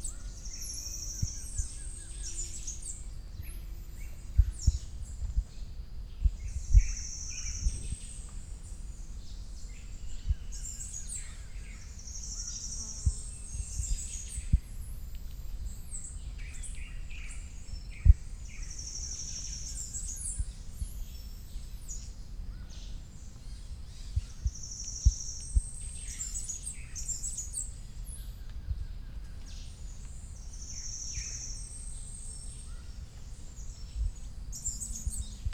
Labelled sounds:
Buffy-fronted Seedeater (Sporophila frontalis)
- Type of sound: song